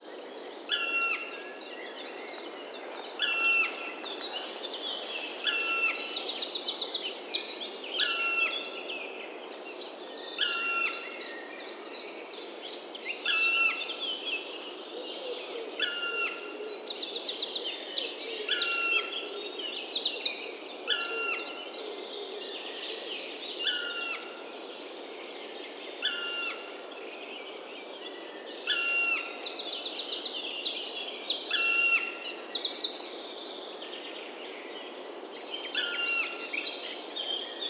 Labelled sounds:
Black Woodpecker (Dryocopus martius)
- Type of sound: call
- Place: Kreisfreie Stadt Karlsruhe (near Karlsruhe), Karlsruhe, Baden-Württemberg, Germany
- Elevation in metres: 120
- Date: 2021-05-15 06:30